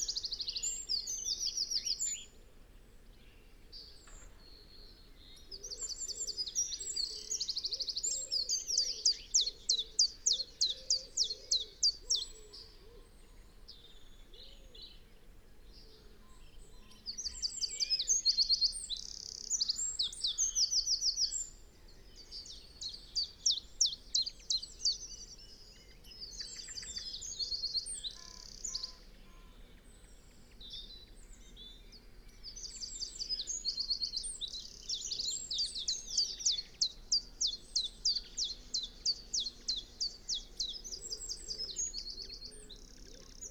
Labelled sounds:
Common Chiffchaff (Phylloscopus collybita)
- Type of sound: song